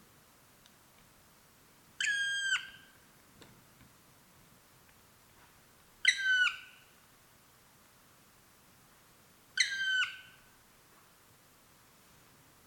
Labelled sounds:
Black Woodpecker (Dryocopus martius)